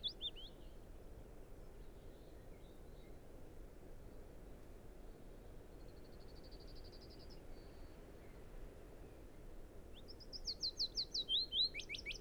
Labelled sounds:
Willow Warbler (Phylloscopus trochilus)
- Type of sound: song